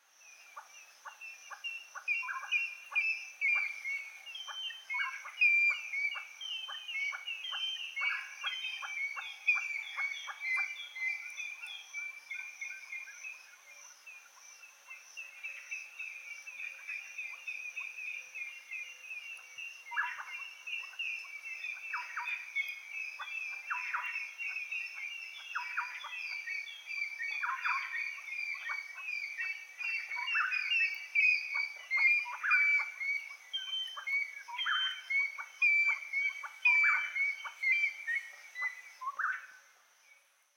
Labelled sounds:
African Grey Hornbill (Lophoceros nasutus)
- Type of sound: song
- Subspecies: nasutus
- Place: Forêt de Sangako, Toubacouta, Senegal
- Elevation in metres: 20
- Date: 2019-12-25 08:30